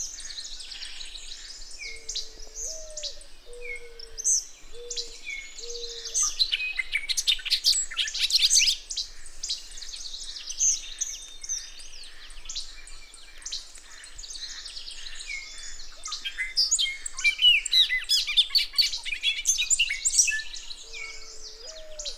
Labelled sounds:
Bobolink (Dolichonyx oryzivorus)
- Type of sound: song